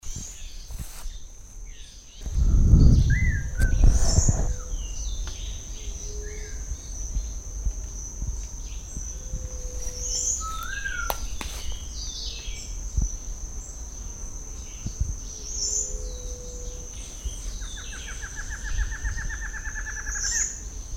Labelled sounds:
Long-tailed Manakin (Chiroxiphia linearis)
- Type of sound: song
- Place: El Rodeo, Ciudad Colon, San Jose, Costa Rica
- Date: 2009-08-08